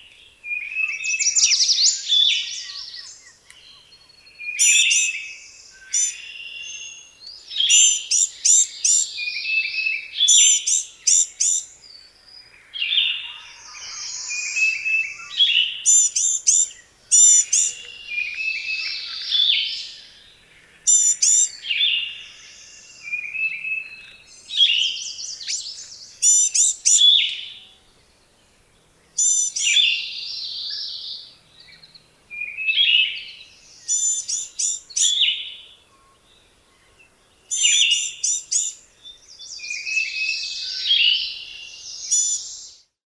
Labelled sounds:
Blue-grey Gnatcatcher (Polioptila caerulea)
- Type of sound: Song